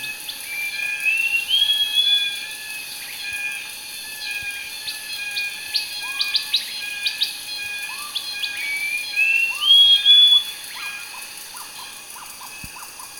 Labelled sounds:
Scaly-crowned Babbler (Malacopteron cinereum)
- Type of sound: call, duet, song
- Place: Tambon Udom Sap, Amphoe Wang Nam Khiao, Chang Wat Nakhon Ratchasima, Thailand
- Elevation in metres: 400
- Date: 2014-03-12 08:30
- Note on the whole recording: Two birds in lower storey, along road through semi-evergreen forest